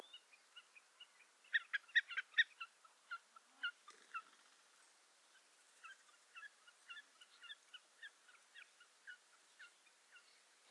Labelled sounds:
Common Snipe (Gallinago gallinago)
- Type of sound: song
- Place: Lawki Swamp, Biebrza NP, Gm. Trzcianne, moniecki, podlaskie, Poland
- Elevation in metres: 100
- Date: 2020-05-22 18:05